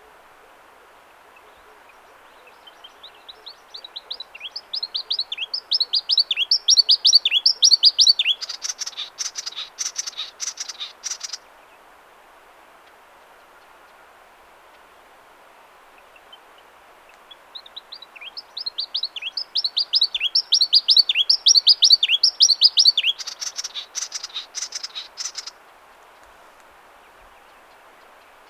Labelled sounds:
Victorin's Warbler (Cryptillas victorini)
- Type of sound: song